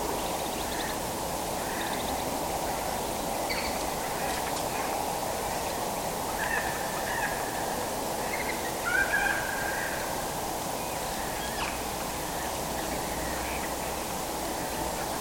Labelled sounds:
Eurasian Jay (Garrulus glandarius)